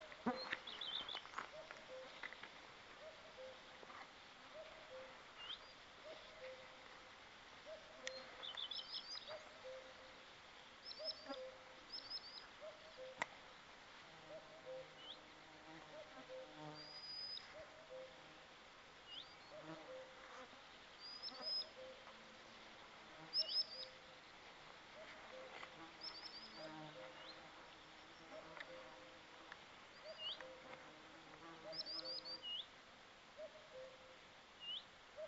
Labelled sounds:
Common Redstart (Phoenicurus phoenicurus)
- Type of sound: call, song
- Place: Poretskiy rayon, Chuvashia, Russian Federation
- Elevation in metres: 80
- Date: 2013-06-09 15:30